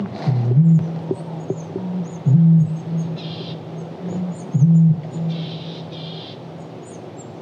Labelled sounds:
Eurasian Bittern (Botaurus stellaris)
- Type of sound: song
- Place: Lessebo Municipality, Kronoberg County, Sweden
- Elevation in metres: 150
- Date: 2024-03-08 17:30